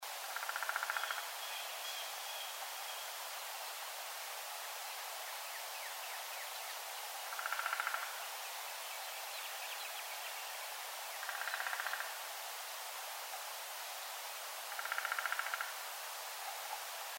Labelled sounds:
Hairy Woodpecker (Leuconotopicus villosus)
- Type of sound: drumming
- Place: Bald Mountain Park, South RA, Oakland County, MI, United States
- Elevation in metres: 280
- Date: 2016-03-27 18:50